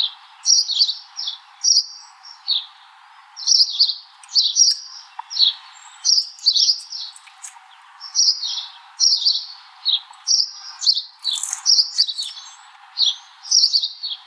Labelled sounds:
House Sparrow (Passer domesticus)